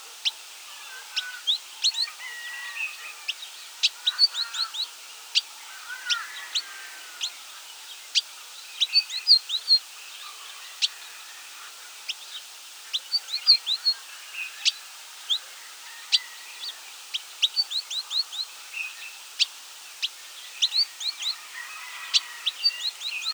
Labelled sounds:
Red-billed Firefinch (Lagonosticta senegala)
- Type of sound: song